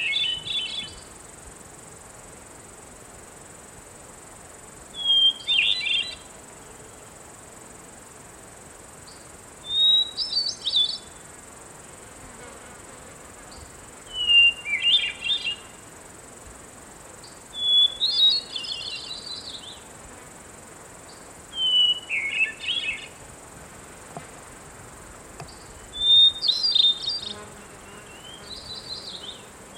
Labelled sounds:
Hermit Thrush (Catharus guttatus)
- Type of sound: song